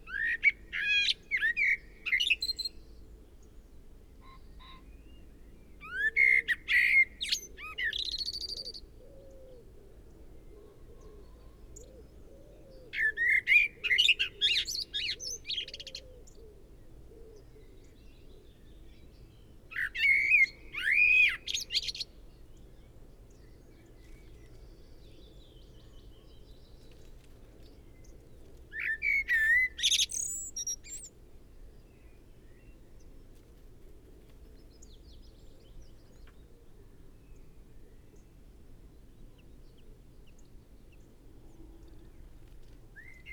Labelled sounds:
Common Blackbird (Turdus merula)
- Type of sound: song